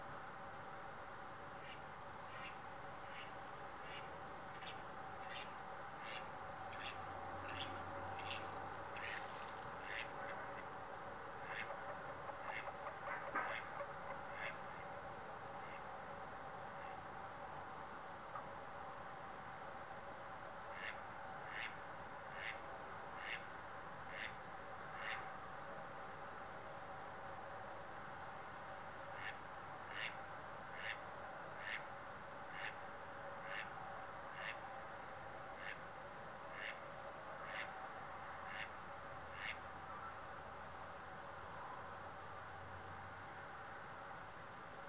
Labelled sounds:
Mallard (Anas platyrhynchos)
- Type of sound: call
- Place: Arrondissement de Cholet (near La Séguinière), Maine-et-Loire, Pays de la Loire, France
- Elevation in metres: 120
- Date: 2023-03-16 01:30